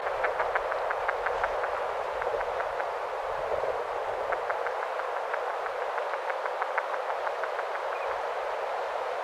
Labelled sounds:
Crested Duck (Lophonetta specularioides)
- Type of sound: call
- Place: Llanganuco lake area, Ancash, Peru
- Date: 2008-07-25 11:00
- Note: ID certainty 100%. (Archiv. tape 532 side A track 80 seq. A)